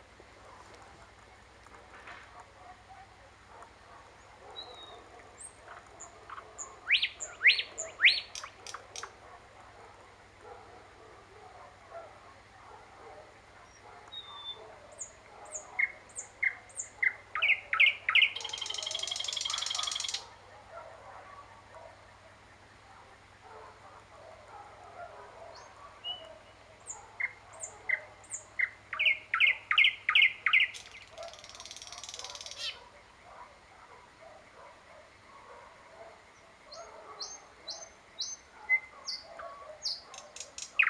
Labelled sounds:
Thrush Nightingale (Luscinia luscinia)
- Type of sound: song